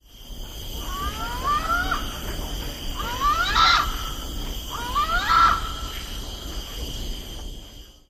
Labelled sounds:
Grey-headed Fish Eagle (Haliaeetus ichthyaetus)
- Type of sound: call
- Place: Central Catchment Nature Reserve, Singapore
- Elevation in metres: 60
- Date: 2012-10-20 10:30